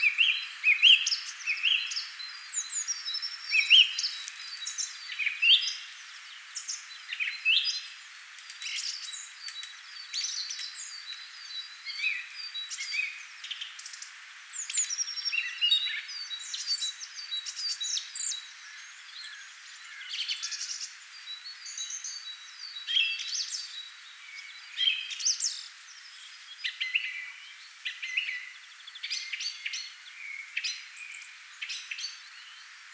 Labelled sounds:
Song Thrush (Turdus philomelos)
- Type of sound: song